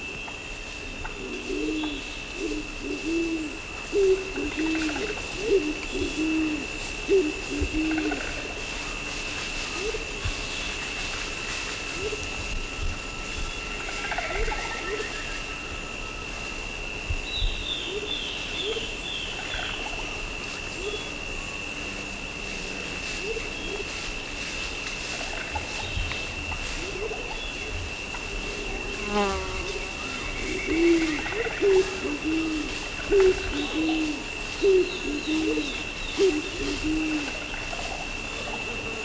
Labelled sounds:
Scaled Pigeon (Patagioenas speciosa)
- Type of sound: song
- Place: Noel Kempff Mercado National Park, Los Fierros, Bolivia
- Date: 2002-11-21 06:27
- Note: Perch height 30 m. Distance to mike: 45 m. two bouts of widely spaced vocalisations; out in cerrado. Habitat: Evergreen lowland forest, Terra firme forest. Ref: NKM09B267